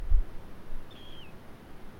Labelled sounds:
Dunlin (Calidris alpina)
- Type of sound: nocturnal flight call
- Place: Île-d'Houat, Morbihan, Bretagne, France
- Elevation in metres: 30
- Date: 2019-12-31 03:00